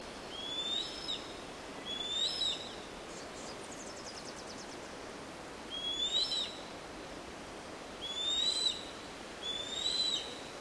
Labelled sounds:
African Harrier-Hawk (Polyboroides typus)
- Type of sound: flight call
- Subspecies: pectoralis
- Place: Palmci estate, Boubo, Sud-Bandama, Ivory Coast
- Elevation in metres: 100
- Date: 2016-09-16 11:00
- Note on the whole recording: Calls from an immature bird, circling above a river and around. Two adults nearby